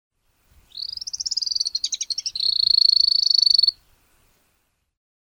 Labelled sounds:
Lark-like Brushrunner (Coryphistera alaudina)
- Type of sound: song
- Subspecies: alaudina
- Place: Estancia El Potrero (alrededores casco), Gualeguaychu_Entre Rios, Argentina